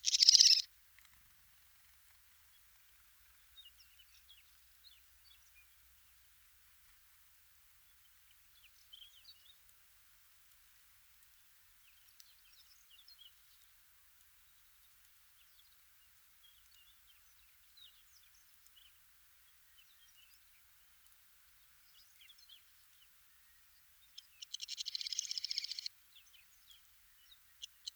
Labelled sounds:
Whinchat (Saxicola rubetra)